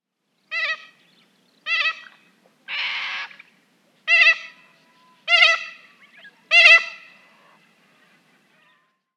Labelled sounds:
Little Corella (Cacatua sanguinea)
- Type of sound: call
- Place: Tibooburra, New South Wales, Australia
- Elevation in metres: 190
- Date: 2016-09-06 08:00